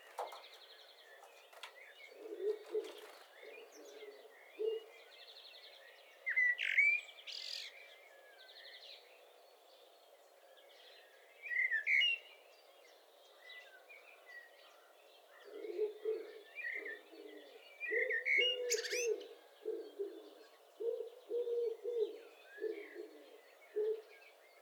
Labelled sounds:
Common Blackbird (Turdus merula)
- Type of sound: song